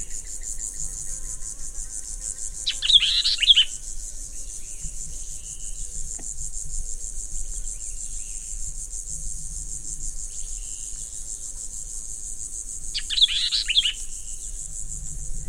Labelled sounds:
White-eyed Vireo (Vireo griseus)
- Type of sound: song